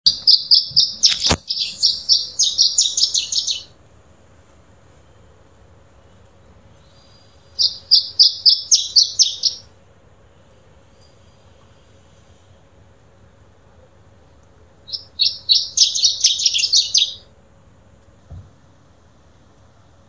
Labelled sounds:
Canary Islands Chiffchaff (Phylloscopus canariensis)
- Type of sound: song
- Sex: male
- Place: La Charca, Maspalomas, Gran Canaria, Spain
- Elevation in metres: 0
- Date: 2023-01-31 09:00